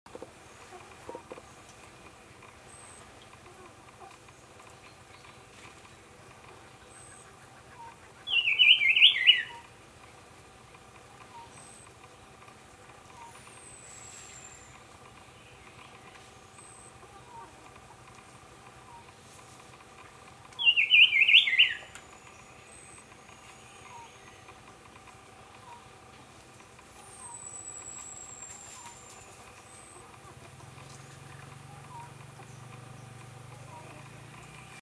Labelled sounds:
Brown-cheeked Fulvetta (Alcippe poioicephala)
- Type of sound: song
- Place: Lung Sin waterhole, Kaeng Krachan, Phetchaburi, Thailand
- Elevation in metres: 150
- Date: 2017-12-17 15:00